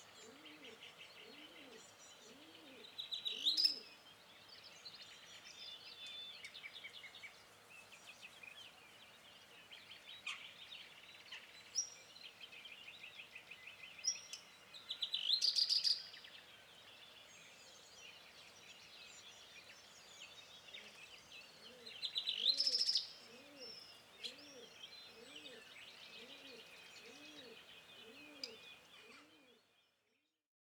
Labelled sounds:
Black Redstart (Phoenicurus ochruros)